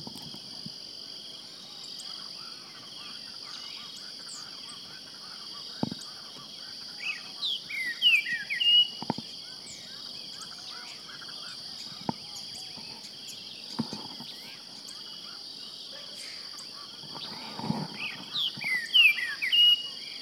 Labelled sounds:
Streaked Saltator (Saltator striatipectus)
- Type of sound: song